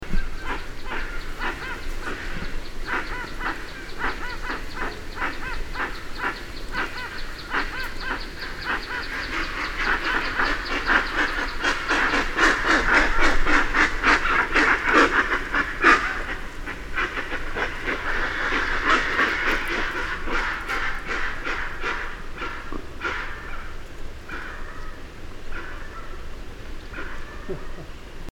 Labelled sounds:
Dusky-legged Guan (Penelope obscura)
- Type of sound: call
- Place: Itatiaia NP, Tres Picos trail, RJ, Brazil
- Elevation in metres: 1500
- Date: 2010-09-01 14:04
- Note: I got scared..!